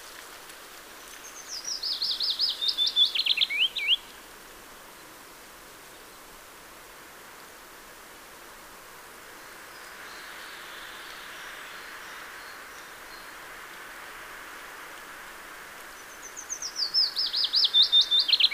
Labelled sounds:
Willow Warbler (Phylloscopus trochilus)
- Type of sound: song